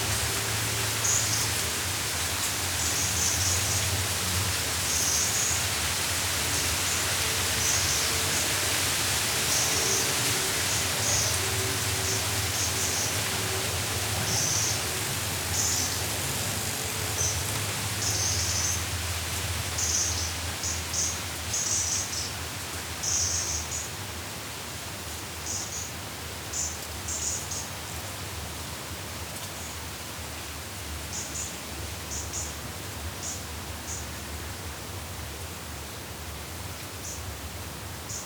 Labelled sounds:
European Robin (Erithacus rubecula)
- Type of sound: call